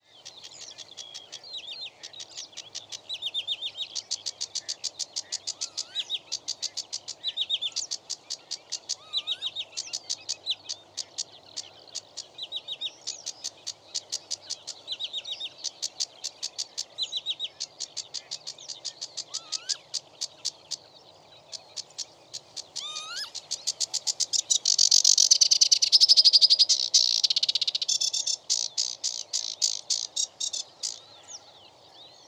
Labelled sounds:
Sedge Warbler (Acrocephalus schoenobaenus)
- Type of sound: song
- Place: Herculesdammarna, Kristianstad Skåne län, Sweden
- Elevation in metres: 0
- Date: 2019-05-28 06:30